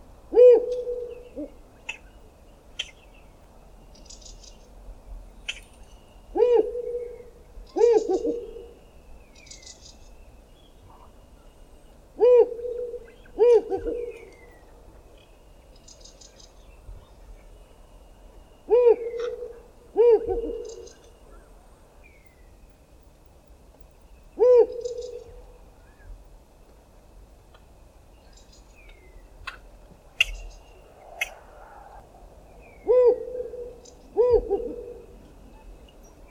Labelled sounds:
Cape Eagle-Owl (Bubo capensis)
- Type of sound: call